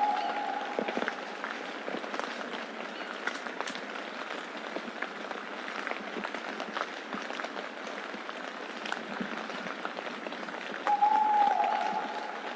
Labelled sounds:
Tawny Owl (Strix aluco)
- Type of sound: call